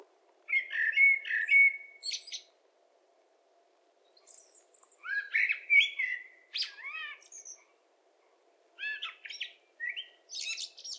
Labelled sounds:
Common Blackbird (Turdus merula)
- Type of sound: song
- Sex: male
- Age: adult
- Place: Oder-Spree (near Spreenhagen), Brandenburg, Germany
- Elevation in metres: 40
- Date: 2020-03-15 05:54